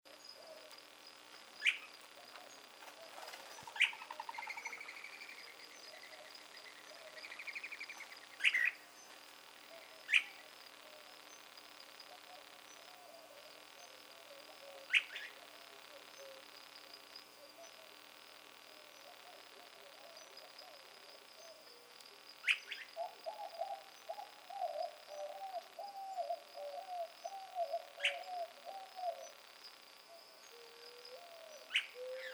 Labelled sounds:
Brown-crested Flycatcher (Myiarchus tyrannulus)
- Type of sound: call
- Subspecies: magister
- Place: Portal, Arizona, United States
- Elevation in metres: 1400
- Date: 2012-06-13 19:14
- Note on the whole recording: multiple birds calling in evening, soft interaction calls; divided cut, this is the first part